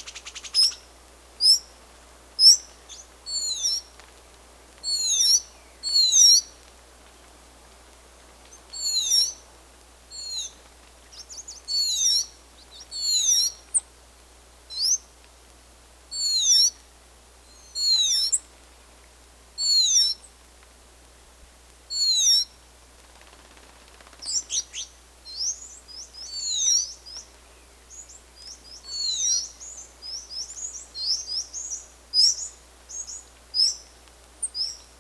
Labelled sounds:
Black-chested Mountain Tanager (Cnemathraupis eximia)